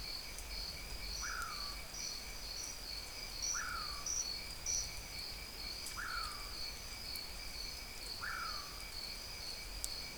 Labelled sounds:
Ocellated Poorwill (Nyctiphrynus ocellatus)
- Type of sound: song